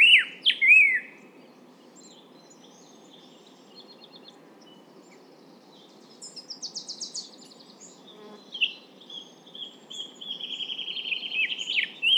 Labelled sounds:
Black-headed Grosbeak (Pheucticus melanocephalus)
- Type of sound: song